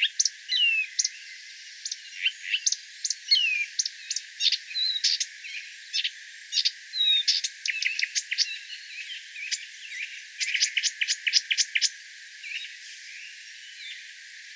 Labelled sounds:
Marsh Warbler (Acrocephalus palustris)